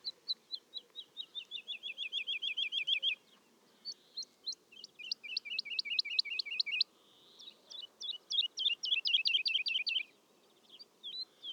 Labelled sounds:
Woodlark (Lullula arborea)
- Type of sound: song
- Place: La Chaux-du-Dombief, Jura, Bourgogne-Franche-Comté, France
- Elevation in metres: 1000
- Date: 2021-04-17 07:30